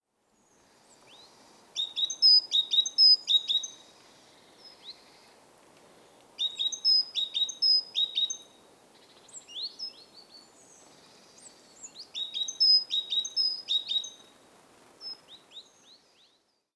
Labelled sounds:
Great Tit (Parus major)
- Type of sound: song
- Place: ROD Browarnik (near Tychy), Tychy, śląskie, Poland
- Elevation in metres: 260
- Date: 2021-01-31 10:00